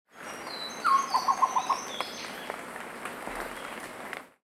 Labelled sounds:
Sooty Shrikethrush (Colluricincla tenebrosa)
- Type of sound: call?
- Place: Mananda ridge, upper Hegigio R basin, Hela Prov, Papua New Guinea
- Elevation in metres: 1980
- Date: 2013-08-18 09:10
- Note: Seen well,probing for insects in moss on trunks and branches one to a few metres above the ground. Later mist netted at this site where they were fairly common and not particularly shy